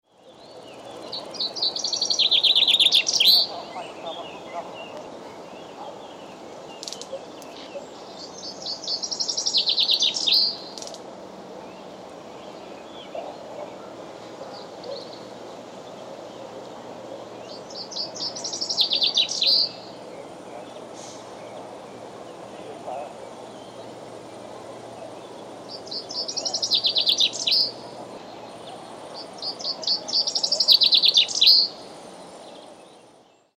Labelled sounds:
Common Chaffinch (Fringilla coelebs)
- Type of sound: song
- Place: Lagoa e arredores de Bodeira, San Vicente, O Grove, Galicia, Spain
- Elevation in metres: 0
- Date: 2022-06-09 19:30